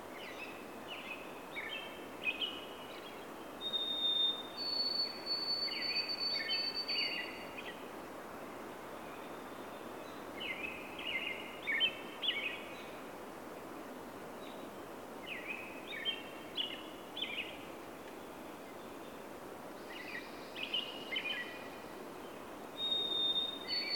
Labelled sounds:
White-throated Sparrow (Zonotrichia albicollis)
- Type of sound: song